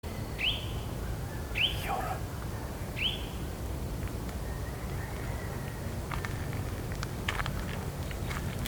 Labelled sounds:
Grey-headed Parakeet (Psittacula finschii)
- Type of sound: flight call
- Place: Tambon Nong Kae, Amphoe Hua Hin, Chang Wat Prachuap Khiri Khan, Thailand
- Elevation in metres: 20
- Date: 2016-01-31 09:00